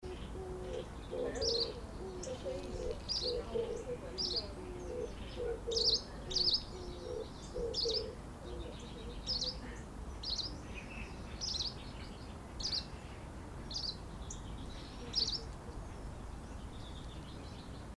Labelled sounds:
Two-barred Warbler (Phylloscopus plumbeitarsus)
- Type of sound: call
- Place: Beijing, Yuanmingyuan Park, China
- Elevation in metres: 50
- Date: 2022-05-15 09:00